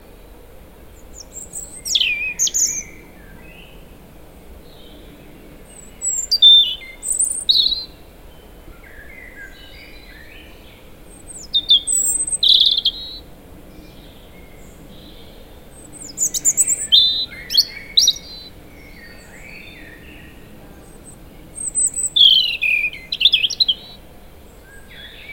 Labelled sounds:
European Robin (Erithacus rubecula)
- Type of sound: song
- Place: Schoorl, Bergen, Noord-Holland, Netherlands
- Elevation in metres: 20
- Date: 2016-05-26 15:00
- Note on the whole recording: mixed forest at edge of the dunes